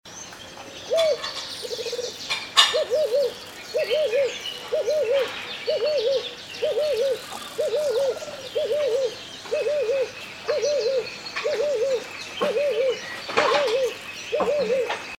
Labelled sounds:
Mourning Collared Dove (Streptopelia decipiens)
- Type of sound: song
- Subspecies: perspicillata
- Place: Dunga, Kisumu, Kenya
- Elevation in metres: 1150
- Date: 2017-12-03 07:30